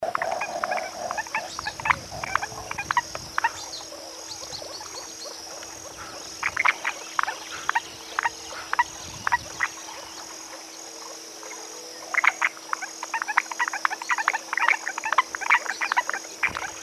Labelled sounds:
Azure Gallinule (Porphyrio flavirostris)
- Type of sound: call
- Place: Barreira do Campo, Rio Araguaia, Santana do Araguaia, Pará, Brazil
- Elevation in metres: 160
- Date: 2004-04-28 8:00
- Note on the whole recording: DCB 470-17